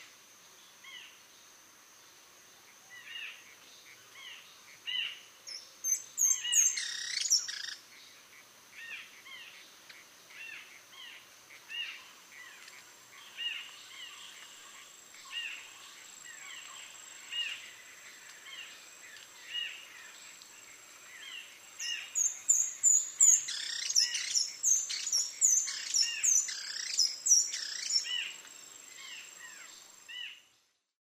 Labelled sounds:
Speckled Spinetail (Cranioleuca gutturata)
- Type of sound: song